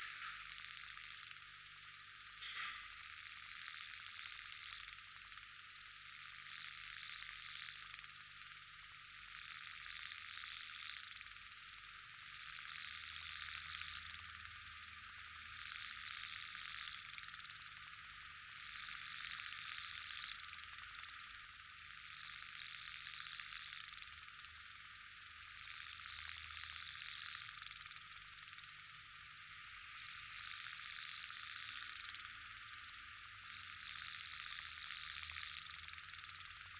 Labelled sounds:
Eurasian meadow katydid (Conocephalus dorsalis)
- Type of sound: calling song
- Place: Rheinland-Pfalz, Rodenbacher Bruch, Germany
- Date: 1980-08-21